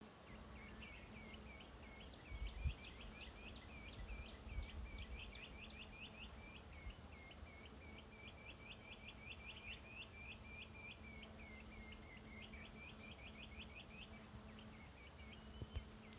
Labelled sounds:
Common Woodshrike (Tephrodornis pondicerianus)
- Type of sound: alarm call
- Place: Periagollapatti, Virudhunagar, Tamil Nadu, India
- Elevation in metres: 60
- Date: 2018-01-08 12:30
- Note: One of a pair of birds was giving out alarm call , as a Shikra was perched on a nearby tree